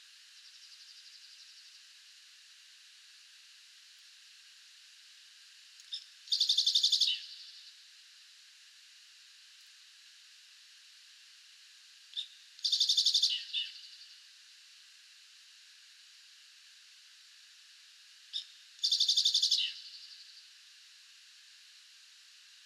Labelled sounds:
Canyon Towhee (Melozone fusca)
- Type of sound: dawn song